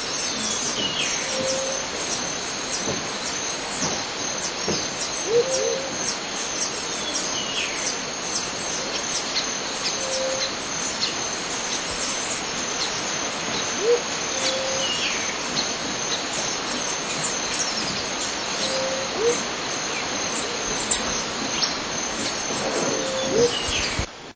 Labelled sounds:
Trinidad Motmot (Momotus bahamensis)
- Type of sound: song